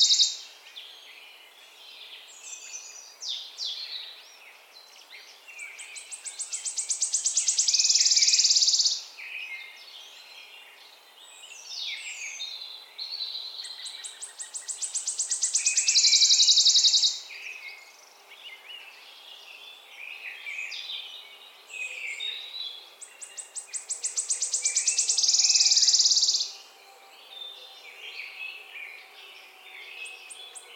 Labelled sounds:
Wood Warbler (Phylloscopus sibilatrix)
- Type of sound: song